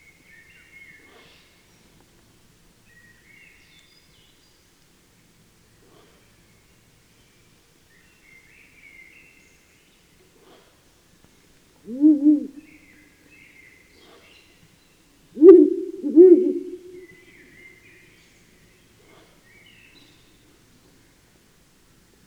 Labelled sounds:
Ural Owl (Strix uralensis)
- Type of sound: song